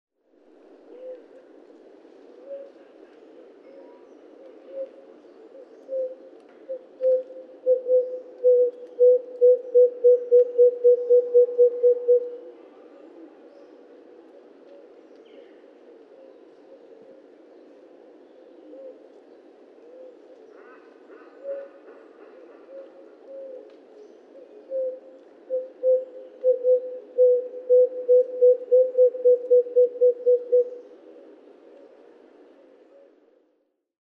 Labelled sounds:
Blue-spotted Wood Dove (Turtur afer)